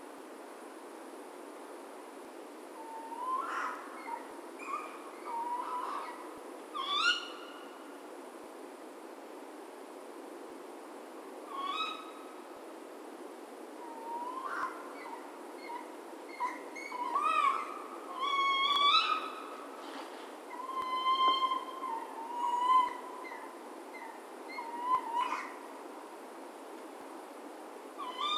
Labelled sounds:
Tawny Owl (Strix aluco)